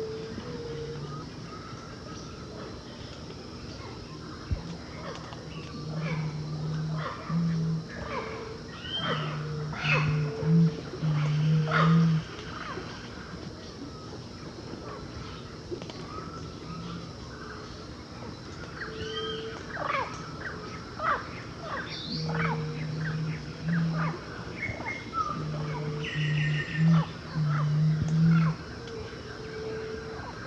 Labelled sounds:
Bare-faced Curassow (Crax fasciolata)
- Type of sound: song